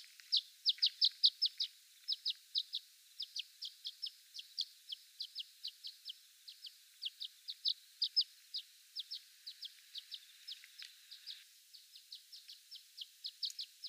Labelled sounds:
Violet-green Swallow (Tachycineta thalassina)
- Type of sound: flight dawn song